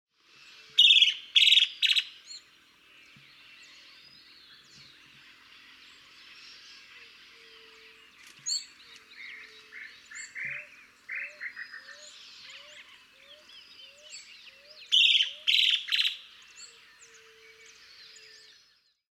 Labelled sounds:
Tataupa Tinamou (Crypturellus tataupa)
- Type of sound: call
- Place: Taco Pozo, Chaco, Argentina
- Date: 2013-10-22 07:00
- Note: At least the call in the background is of that species. Not sure about the calls closer by